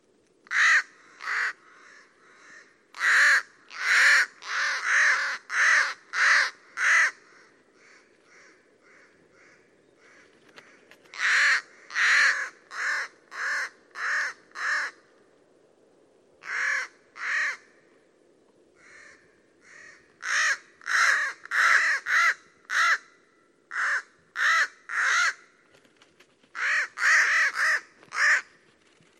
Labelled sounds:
Hispaniolan Palm Crow (Corvus palmarum)
- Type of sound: call
- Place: El Aceitellar, Pedernales, Dominican Republic
- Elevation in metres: 950
- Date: 2016-03-18 08:00